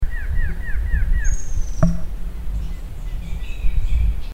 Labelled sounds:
White-throated Hummingbird (Leucochloris albicollis)
- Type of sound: call
- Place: Monte Alegre, Telêmaco Borba, Paraná, Brazil
- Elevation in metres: 850
- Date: 2011-07-25 07:00
- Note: FNJV 29608 - Casa da Floresta